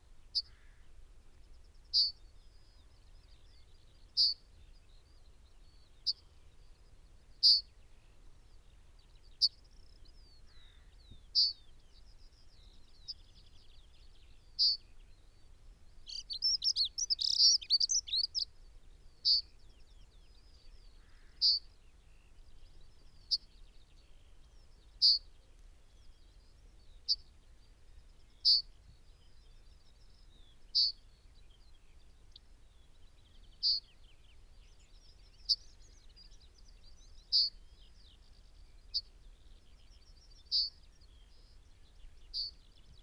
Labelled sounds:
Yellowhammer (Emberiza citrinella)
- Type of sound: call